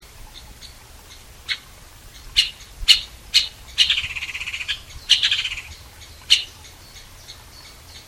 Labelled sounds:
Syrian Woodpecker (Dendrocopos syriacus)
- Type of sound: alarm call
- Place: Borovata gora, Strelcha, Pazardzhik Province, Bulgaria
- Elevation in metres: 480
- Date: 2015-04-12 14:47